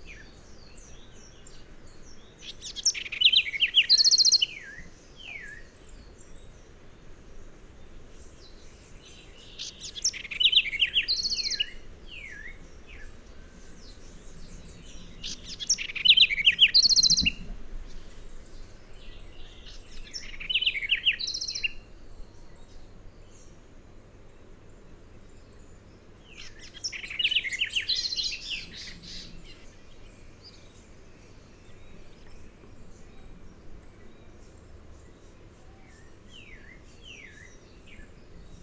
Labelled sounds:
House Wren (Troglodytes aedon)